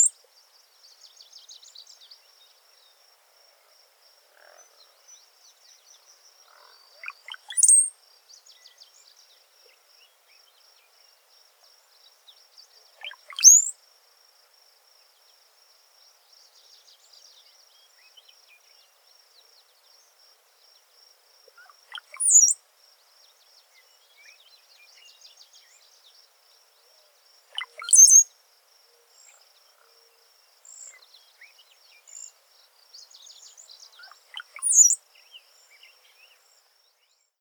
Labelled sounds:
Brown-headed Cowbird (Molothrus ater)
- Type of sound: Song